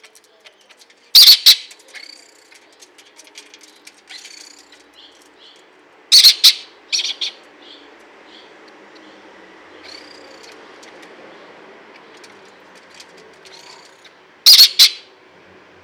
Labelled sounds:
Lesser Kestrel (Falco naumanni)